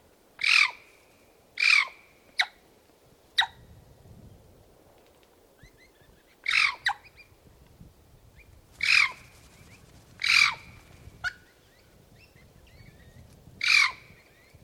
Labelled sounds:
Black-throated Magpie-Jay (Calocitta colliei)
- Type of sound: call
- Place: Sonora, Mexico
- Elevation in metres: 550
- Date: 2012-12-19 08:00
- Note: A small flock in tropical deciduous forest